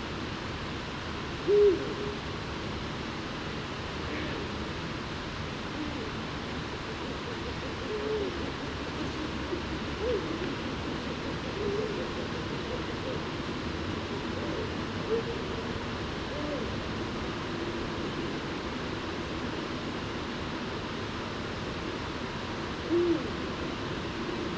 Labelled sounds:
Eurasian Eagle-Owl (Bubo bubo)